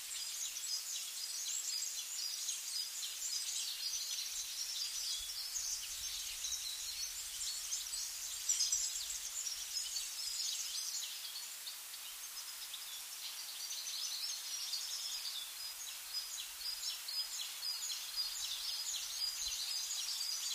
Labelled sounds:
European Serin (Serinus serinus)
- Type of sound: song